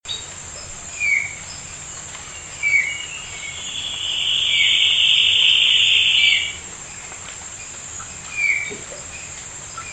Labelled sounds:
Chestnut-belted Gnateater (Conopophaga aurita)
- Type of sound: song
- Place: Roura, Montagne des Chevaux, French Guiana
- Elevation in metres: 110
- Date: 2018-01-01 17:30